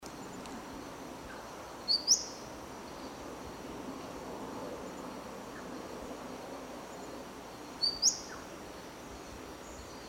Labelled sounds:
Mistletoebird (Dicaeum hirundinaceum)
- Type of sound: call
- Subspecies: hirundinaceum
- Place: Queensland: Cape York Peninsula: Daintree NP, Australia
- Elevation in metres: 100
- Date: 1999-07-29 17:15
- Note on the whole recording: First 14 s natural, rest after playback. Ref: 24:15-24:29, 25:13-26:22, 26:56-27:32, 27:41-28:42